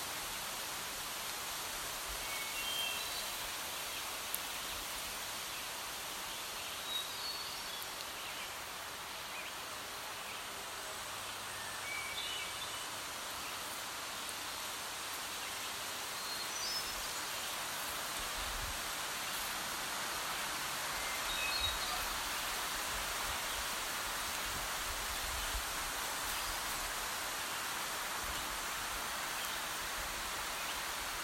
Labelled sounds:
Hermit Thrush (Catharus guttatus)
- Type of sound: song